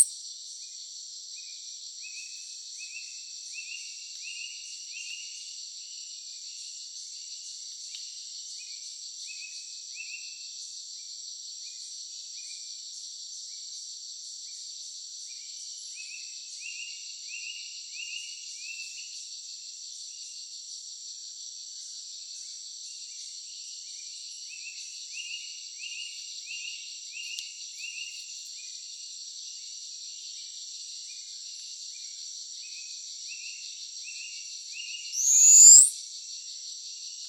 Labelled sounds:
Eye-ringed Flatbill (Rhynchocyclus brevirostris)
- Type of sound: call